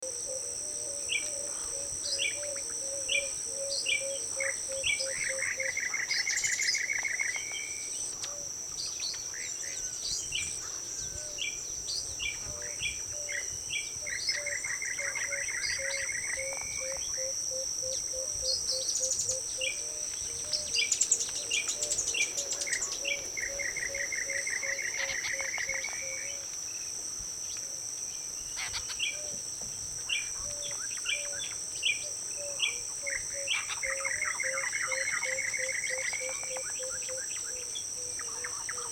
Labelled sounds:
White-winged Swamp Warbler (Bradypterus carpalis)
- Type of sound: song
- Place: Lake Kanyaboli, Siaya, Kenya
- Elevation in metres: 1100
- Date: 2020-03-04 09:00